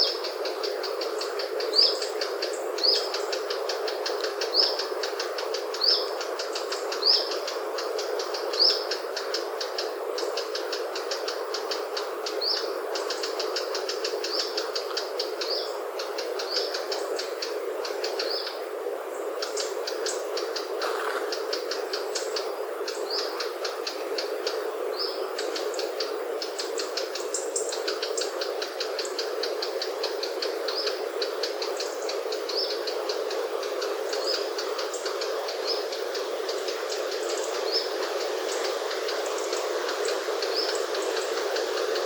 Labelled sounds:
Common Chiffchaff (Phylloscopus collybita)
- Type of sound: call